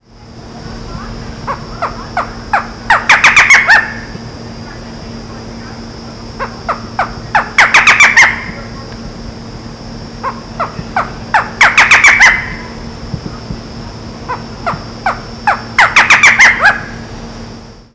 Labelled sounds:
Barred Forest Falcon (Micrastur ruficollis)
- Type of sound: song
- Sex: male
- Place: Vale da Ferradura, Canela, Rio Grande do Sul state, Brazil
- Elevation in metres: 700
- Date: 2004-10-01 11:00